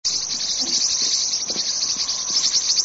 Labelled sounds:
Pacific Parrotlet (Forpus coelestis)
- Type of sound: flock call
- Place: Churute Reserva, Guayas, Ecuador
- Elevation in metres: 20
- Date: 1996-07-22